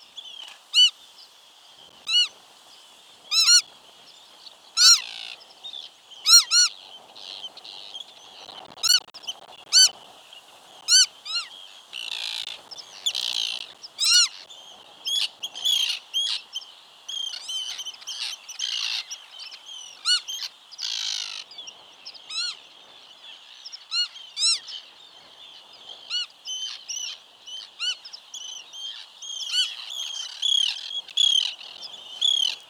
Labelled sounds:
Black-tailed Godwit (Limosa limosa)
- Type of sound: alarm call